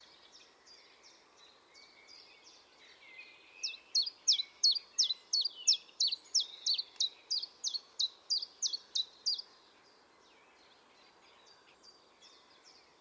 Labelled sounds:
Common Chiffchaff (Phylloscopus collybita)
- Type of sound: song
- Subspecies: collybita
- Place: Bernissart, Hainaut, Région wallonne, Belgium
- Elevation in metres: 20
- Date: 2015-03-28 10:00
- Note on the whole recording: PRO5-PIP